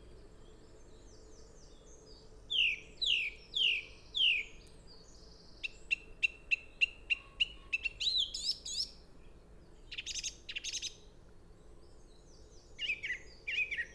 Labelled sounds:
Song Thrush (Turdus philomelos)
- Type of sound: song